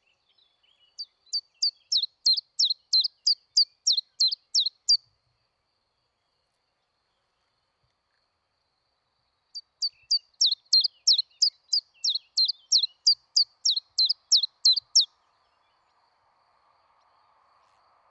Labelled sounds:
Common Chiffchaff (Phylloscopus collybita)
- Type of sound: song